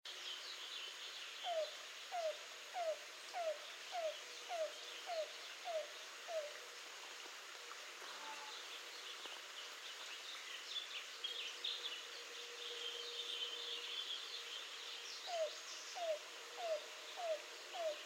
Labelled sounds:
Yellow-billed Cuckoo (Coccyzus americanus)
- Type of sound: song
- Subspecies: occidentalis
- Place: San Bernardino National Wildlife Refuge, Cochise County, Arizona, United States
- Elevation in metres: 1100
- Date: 2013-08-23 07:09
- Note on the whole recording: 5th recording of this individual; singing from an exposed perch on top of a cottonwood tree